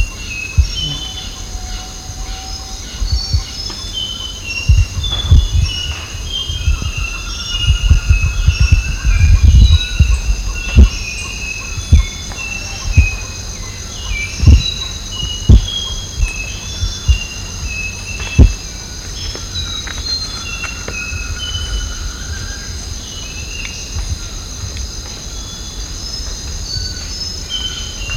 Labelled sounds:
Northern Nightingale-Wren (Microcerculus philomela)
- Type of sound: song